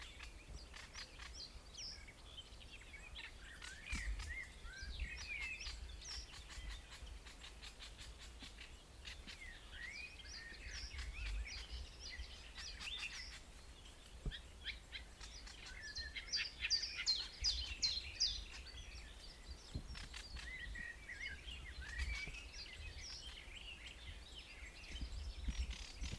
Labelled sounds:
Sedge Warbler (Acrocephalus schoenobaenus)
- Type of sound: call